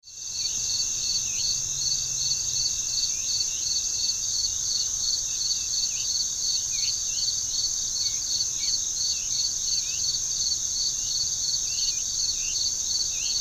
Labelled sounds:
Veery (Catharus fuscescens)
- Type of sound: nocturnal flight call
- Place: Elkins Park, United States
- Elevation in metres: 50
- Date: 2023-09-06 05:44